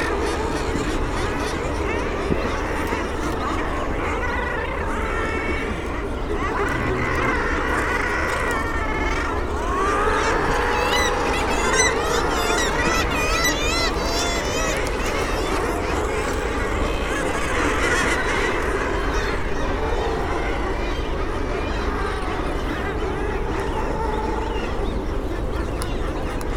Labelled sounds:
Common Murre (Uria aalge)